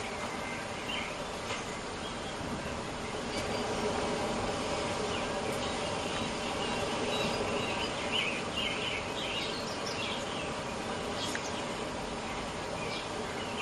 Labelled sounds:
Song Thrush (Turdus philomelos)
- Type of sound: song